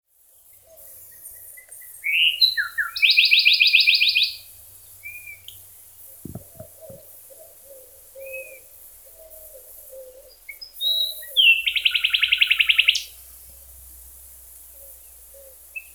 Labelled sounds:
Banded Wren (Thryophilus pleurostictus)
- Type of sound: song
- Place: Montaña Ojo de Agua, San Marcos de Colón, Choluteca, Honduras
- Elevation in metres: 1100
- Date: 2014-05-14 06:00